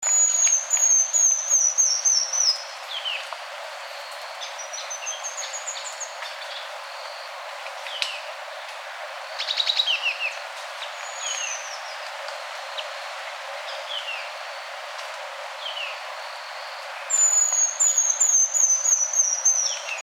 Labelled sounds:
White-eyed Stipplethroat (Epinecrophylla leucophthalma)
- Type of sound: song
- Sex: male
- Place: Parauapebas, Para, Brazil
- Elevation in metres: 240
- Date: 2011-09-17 09:00